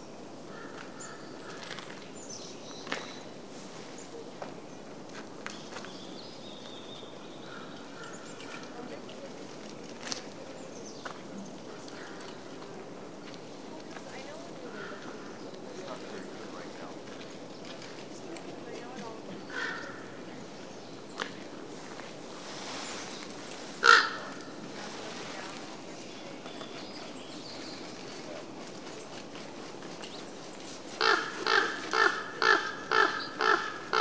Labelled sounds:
Northern Raven (Corvus corax)
- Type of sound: call